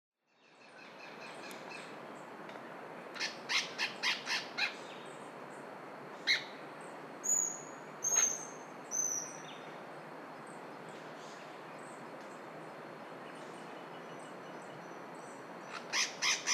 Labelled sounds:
Grey-hooded Flycatcher (Mionectes rufiventris)
- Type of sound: song
- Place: Ubatuba, SP. Corcovado, Brazil
- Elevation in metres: 20
- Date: 2015-07-21 10:30